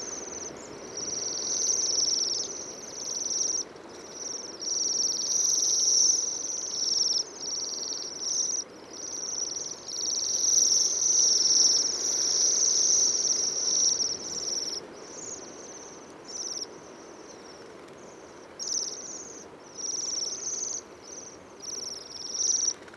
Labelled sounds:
Bohemian Waxwing (Bombycilla garrulus)